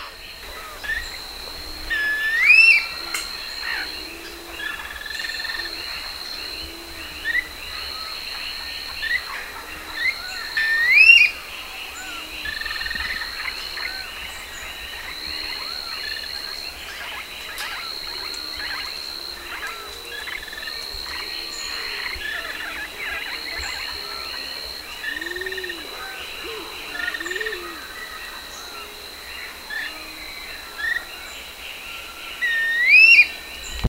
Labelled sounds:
Yucatan Flycatcher (Myiarchus yucatanensis)
- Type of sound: song